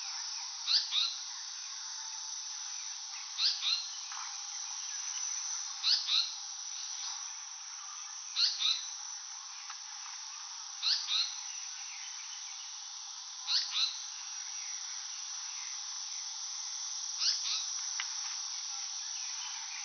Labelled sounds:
Amur Paradise Flycatcher (Terpsiphone incei)
- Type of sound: call